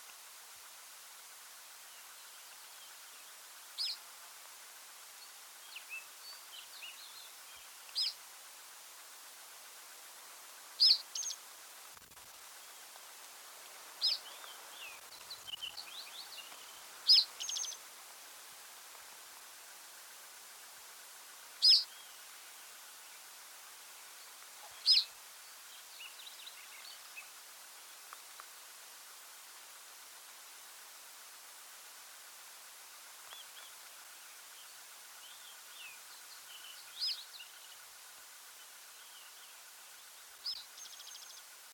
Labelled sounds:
Spotted Towhee (Pipilo maculatus)
- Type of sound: song